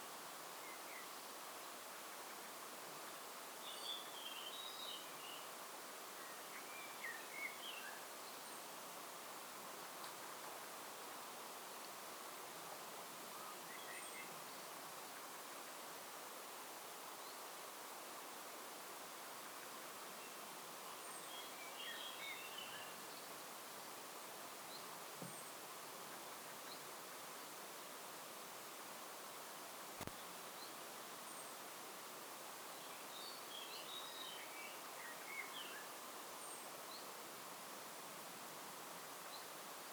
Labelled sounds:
European Robin (Erithacus rubecula)
- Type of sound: call